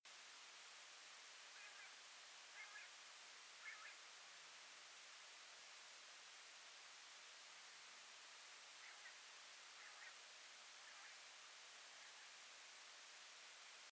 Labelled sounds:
Common Quail (Coturnix coturnix)
- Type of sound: flight call, nocturnal flight call
- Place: Beaucamps-Ligny, Nord, Hauts-de-France, France
- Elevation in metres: 40
- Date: 2020-05-08 00:44
- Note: AWA call